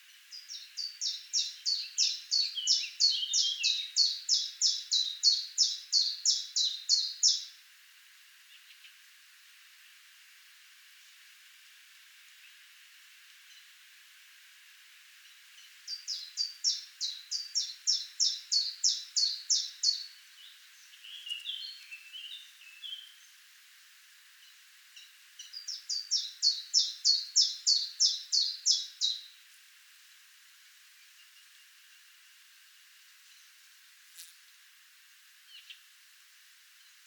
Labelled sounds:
Common Chiffchaff (Phylloscopus collybita)
- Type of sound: song